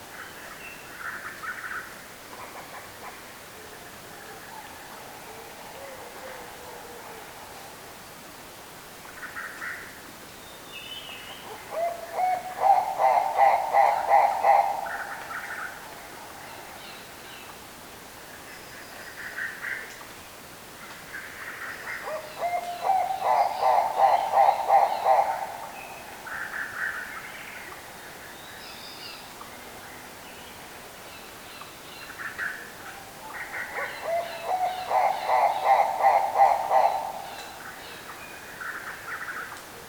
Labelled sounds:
Livingstone's Turaco (Tauraco livingstonii)
- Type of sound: song